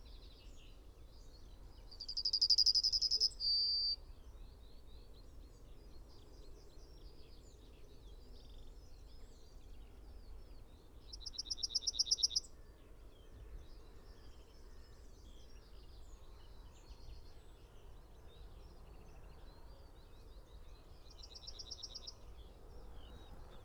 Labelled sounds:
Yellowhammer (Emberiza citrinella)
- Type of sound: song
- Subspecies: citrinella
- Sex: male
- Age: adult
- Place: Ryedale District (near West Lutton), North Yorkshire, England, United Kingdom
- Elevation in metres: 80
- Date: 2023-04-05 08:14